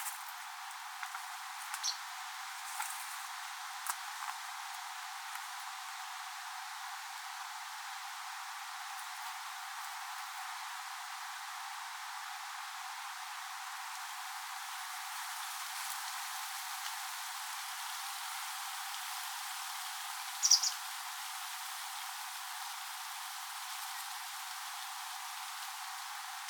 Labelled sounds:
White Wagtail (Motacilla alba)
- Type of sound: call